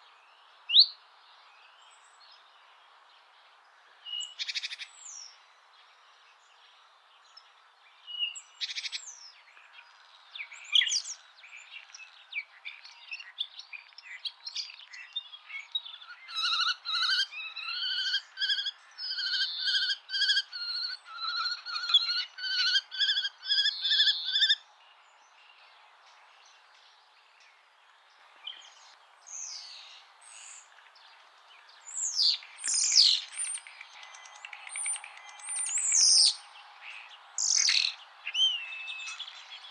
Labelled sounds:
Common Kestrel (Falco tinnunculus)